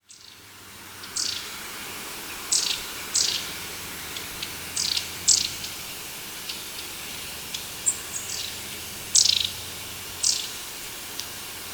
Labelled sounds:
Long-tailed Tit (Aegithalos caudatus)
- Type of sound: call
- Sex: female, male
- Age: adult
- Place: Vinderup, Holstebro Municipality, Central Denmark Region, Denmark
- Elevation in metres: 50
- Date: 2023-01-27 15:34
- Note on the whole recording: A flock of foraging birds at the edge of the woods. Traffic and wind noise reduced a bit through EQ